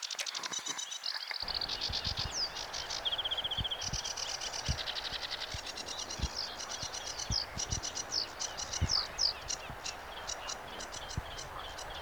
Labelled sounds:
Sedge Warbler (Acrocephalus schoenobaenus)
- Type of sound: song
- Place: Gedser, Kroghage, Denmark
- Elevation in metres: 2
- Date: 2010-06-05 05:42